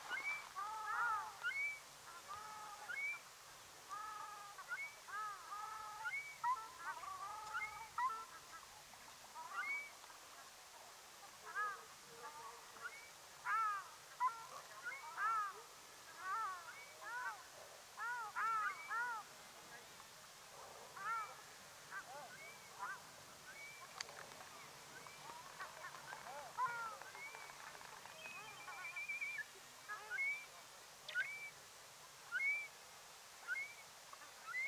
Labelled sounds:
Vega Gull (Larus vegae)
- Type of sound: flight call
- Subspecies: mongolicus
- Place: Ögiy, Ulziit, Arkhangai, Mongolia
- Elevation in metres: 1300
- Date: 2022-09-08 19:00